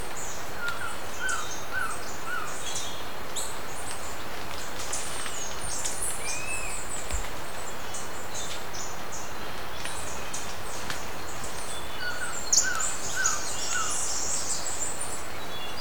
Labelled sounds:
Collared Trogon (Trogon collaris)
- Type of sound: song
- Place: Parque Regional Barbas-Bremen, Filandia, Quindio. Sector Bremen-La Popa, Colombia
- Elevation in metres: 1800
- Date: 2007-11-04 09:10
- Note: OHM001B 2208. Bosque montano bajo. A 30m del mic. Vocalización natural